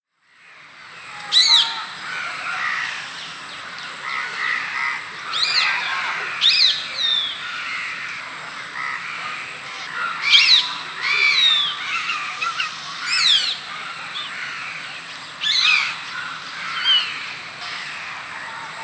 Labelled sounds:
Rose-ringed Parakeet (Psittacula krameri)
- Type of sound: call
- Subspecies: borealis
- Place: American Club, Mayangon Township, Yangon, Myanmar
- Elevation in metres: 20
- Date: 2022-06-25 16:20
- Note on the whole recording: Recorded on my GoPro Hero 8 after a tennis match. A party going on in the background